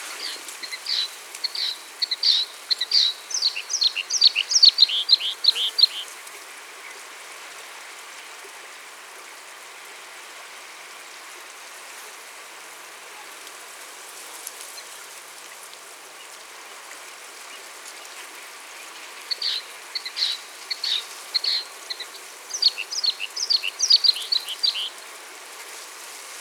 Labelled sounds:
Bluethroat (Luscinia svecica)
- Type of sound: song
- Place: Île de Ré, France
- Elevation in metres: 0
- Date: 2019-05-12 08:00